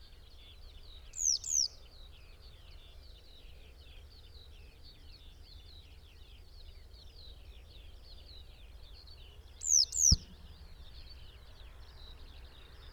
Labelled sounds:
Western Yellow Wagtail (Motacilla flava)